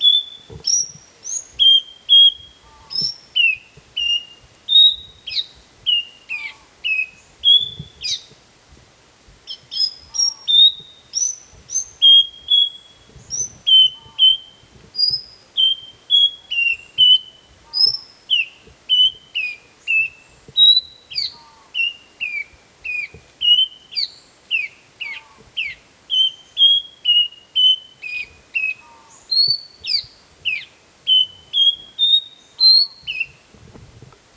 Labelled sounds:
Northern Nightingale-Wren (Microcerculus philomela)
- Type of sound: song